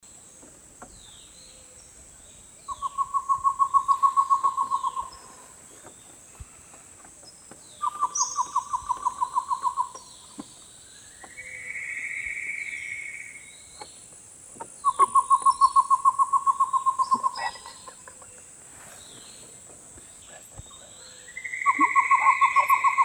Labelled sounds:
Cocha Antshrike (Thamnophilus praecox)
- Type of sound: song
- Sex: female
- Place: Sani Isla, Sucumbíos Province, Ecuador
- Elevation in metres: 220
- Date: 2019-02-15 09:00